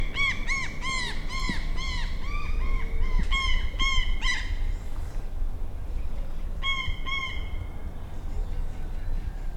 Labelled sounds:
Brown Jay (Psilorhinus morio)
- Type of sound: call
- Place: Amatlan, Veracruz, Mexico
- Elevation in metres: 700
- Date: 2006-01-04 8:00